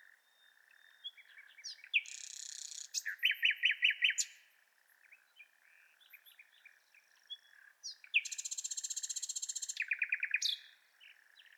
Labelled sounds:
Common Nightingale (Luscinia megarhynchos)
- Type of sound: song